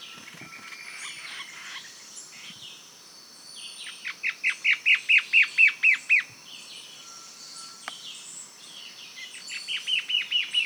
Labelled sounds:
Silvery-flanked Antwren (Myrmotherula luctuosa)
- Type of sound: song